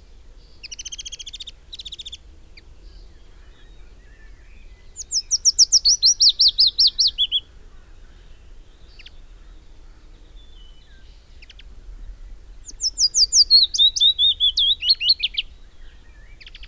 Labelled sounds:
Willow Warbler (Phylloscopus trochilus)
- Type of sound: song